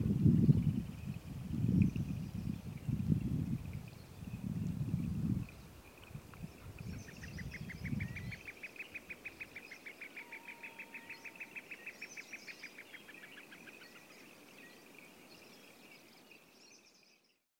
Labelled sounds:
Jameson's Snipe (Gallinago jamesoni)